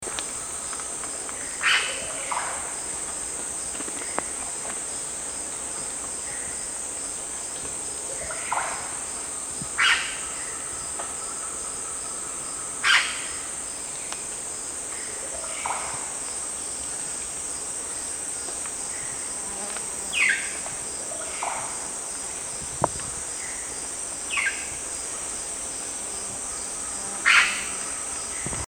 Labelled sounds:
Casqued Oropendola (Cacicus oseryi)
- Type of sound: call
- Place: Rio Chandless - Parque Estadual Chandless, Manoel Urbano - Acre, Brazil
- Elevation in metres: 180
- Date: 2019-05-07 07:30